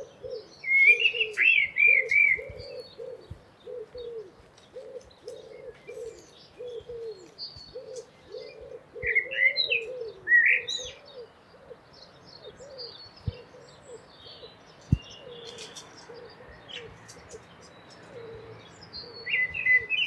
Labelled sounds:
Common Blackbird (Turdus merula)
- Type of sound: song